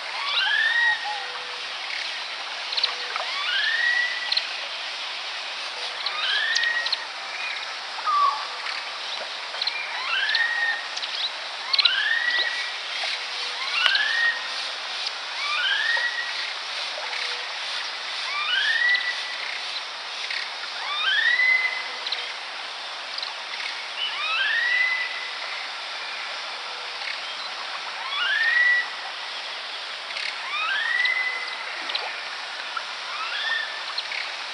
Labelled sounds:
Black-faced Cotinga (Conioptilon mcilhennyi)